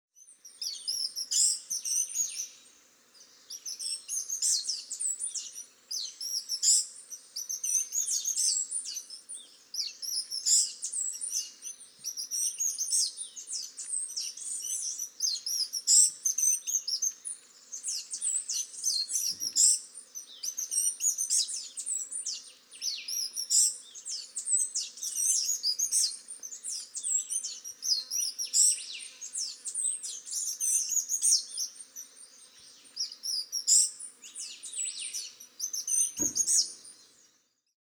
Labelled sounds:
White-browed Brushfinch (Arremon torquatus)